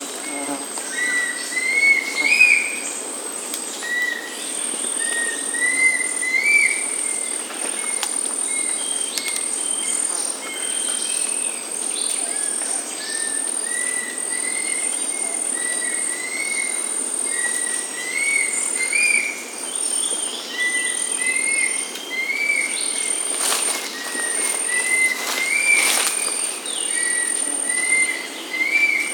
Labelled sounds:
Cinnamon Attila (Attila cinnamomeus)
- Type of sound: song
- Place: Cristalino Jungle Lodge, MT, Brazil
- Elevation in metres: 260
- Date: 2018-10-04 09:45